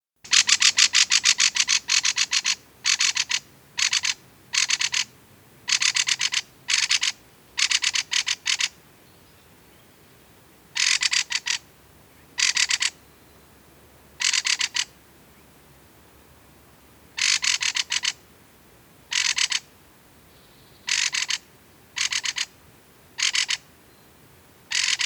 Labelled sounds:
Mistle Thrush (Turdus viscivorus)
- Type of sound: call
- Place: Whirlow, Sheffield, South Yorkshire, England, United Kingdom
- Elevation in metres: 220
- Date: 1985-12-29 08:30
- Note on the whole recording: rattle call, in defence of fruit tree; unmodified recording